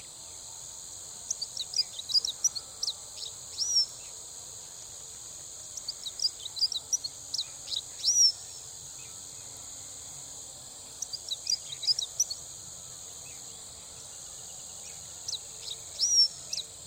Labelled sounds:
Bengal Bush Lark (Mirafra assamica)
- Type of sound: song
- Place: Kurma Tea Estate, Sylhet Division, Bangladesh
- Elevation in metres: 40
- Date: 2017-01-14 09:30